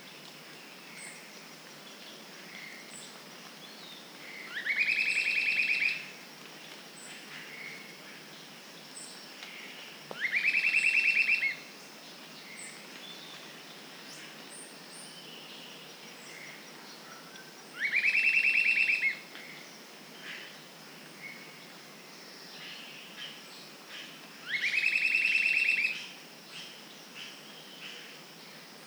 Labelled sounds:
Grey-hooded Attila (Attila rufus)
- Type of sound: alarm call